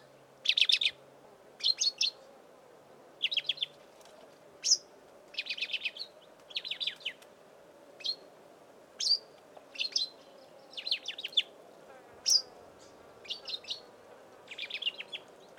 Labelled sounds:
Cape Wagtail (Motacilla capensis)
- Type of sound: song